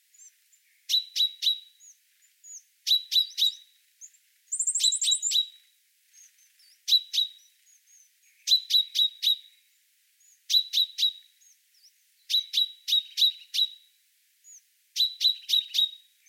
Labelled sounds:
Common Chaffinch (Fringilla coelebs)
- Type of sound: call